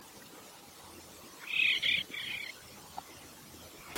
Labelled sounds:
Tibetan Snowfinch (Montifringilla henrici)
- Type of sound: call
- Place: near Ur La Pass, China
- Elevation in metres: 4700
- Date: 2005-06-08